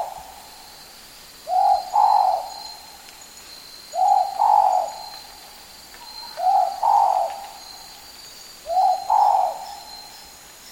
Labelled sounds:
Ochre-bellied Boobook (Ninox ochracea)
- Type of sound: song